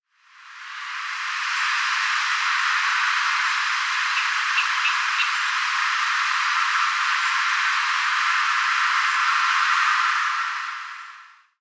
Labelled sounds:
Water Rail (Rallus aquaticus)
- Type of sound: flight call, nocturnal flight call
- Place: Castelnau-le-Lez, Hérault, Occitanie, France
- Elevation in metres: 40
- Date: 2020-04-13 00:50